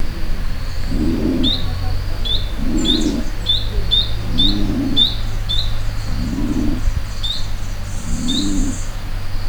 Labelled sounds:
Malagasy Green Sunbird (Cinnyris notatus)
- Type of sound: call
- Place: Andamoty, Analalava, Mahajanga Province, Madagascar
- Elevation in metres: 20
- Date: 2020-12-07 06:45
- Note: Growling dog in foreground